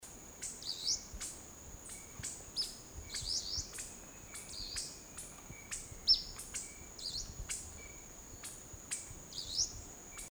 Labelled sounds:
Choco Warbler (Myiothlypis chlorophrys)
- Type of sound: call
- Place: 2.7km E Alto Tambo, Esmeraldas, Ecuador
- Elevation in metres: 890
- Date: 1997-07-28 09:35
- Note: Calls ('dzre-ree') from a bird in a canopy mixed flock low along treefall gap edge